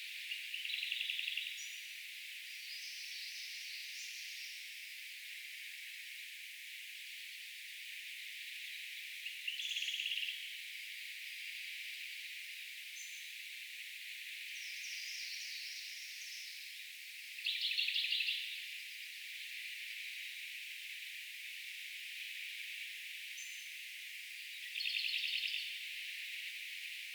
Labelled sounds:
Radde's Warbler (Phylloscopus schwarzi)
- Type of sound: song
- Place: Baikal Ringing Station, Tankhoy, Irkutsk, Russian Federation
- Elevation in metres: 440
- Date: 2018-06-04 05:48